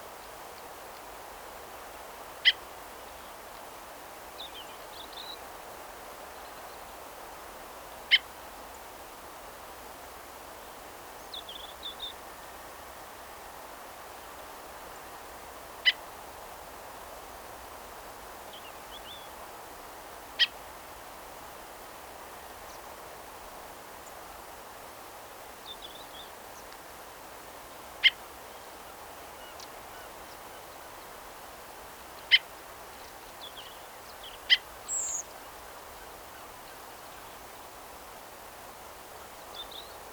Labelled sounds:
Redwing (Turdus iliacus)